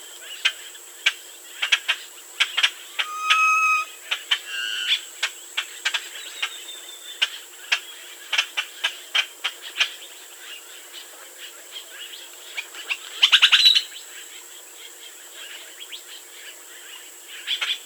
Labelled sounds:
Great-tailed Grackle (Quiscalus mexicanus)